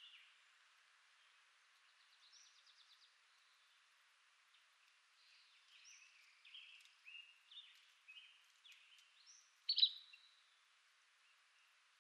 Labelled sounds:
Buff-breasted Flycatcher (Empidonax fulvifrons)
- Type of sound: song phrases